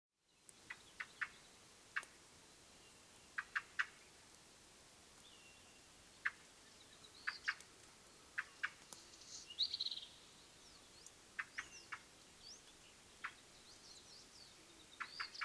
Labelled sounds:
Common Blackbird (Turdus merula)
- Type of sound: call
- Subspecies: aterrimus
- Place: Khakestar, Razavi Khorasan Province, Iran
- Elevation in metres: 1800
- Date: 2022-05-03 12:45